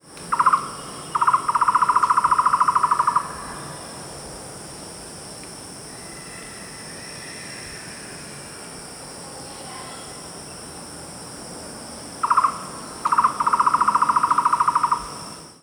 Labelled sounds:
Flame-fronted Barbet (Psilopogon armillaris)
- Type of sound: call
- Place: Telaga Warna, Cisarua, Bogor, Jawa Barat, Indonesia
- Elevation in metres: 1400
- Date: 2023-07-15 13:00
- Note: HPF 500 Hz